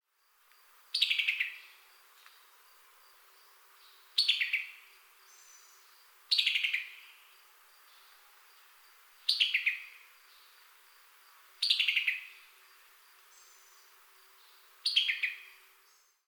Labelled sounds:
Summer Tanager (Piranga rubra)
- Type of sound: call
- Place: Sewanee, Franklin County, Tennessee, United States
- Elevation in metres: 580
- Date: 2007-06-01 19:10